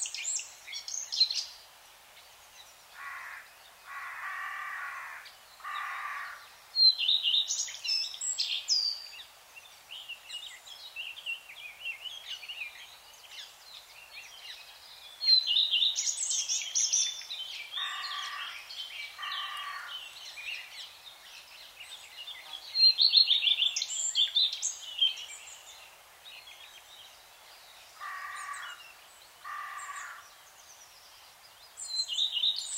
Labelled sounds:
Common Redstart (Phoenicurus phoenicurus)
- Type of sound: song